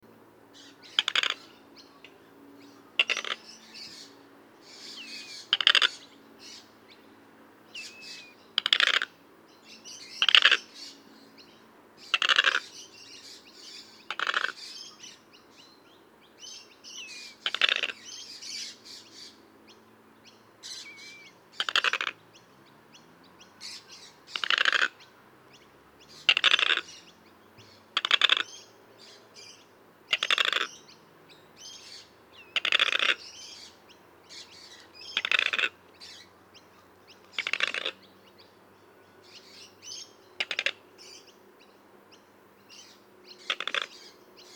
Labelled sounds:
Tasmanian Nativehen (Tribonyx mortierii)
- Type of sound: Call
- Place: Barilla Holiday Park, Cambridge Tas, Australia
- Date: 2012-01-03 17:17